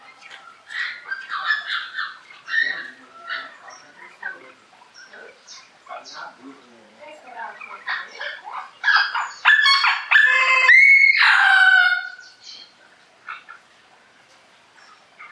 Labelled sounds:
Orange-winged Amazon (Amazona amazonica)
- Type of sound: song
- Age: adult
- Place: Reserva do Setor Sítio de Recreio Caraíbas-Goiânia, Goiás, Brazil
- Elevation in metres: 750
- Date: 2020-03-20 17:15